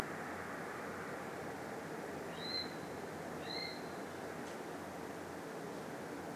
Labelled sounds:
Little Grebe (Tachybaptus ruficollis)
- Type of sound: flight call, nocturnal flight call
- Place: Résidence Bichat (near Châlons-en-Champagne), Marne, Grand Est, France
- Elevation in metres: 90
- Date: 2024-04-09 22:30